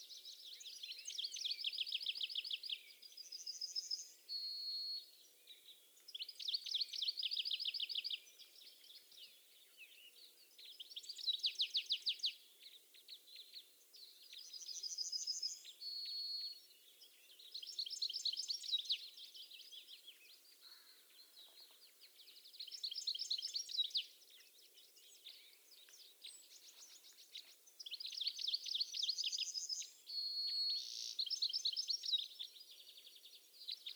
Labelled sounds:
European Goldfinch (Carduelis carduelis)
- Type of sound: song